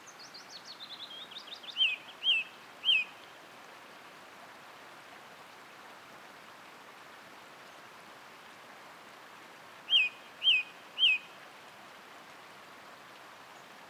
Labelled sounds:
Ring Ouzel (Turdus torquatus)
- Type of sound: song